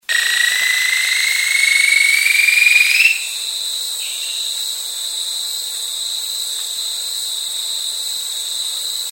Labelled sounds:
Cinnamon-rumped Foliage-gleaner (Philydor pyrrhodes)
- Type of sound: song
- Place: Cristalino Jungle Lodge, MT, Brazil
- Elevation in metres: 240
- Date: 2006-02-14 16:00
- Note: First few notes cut off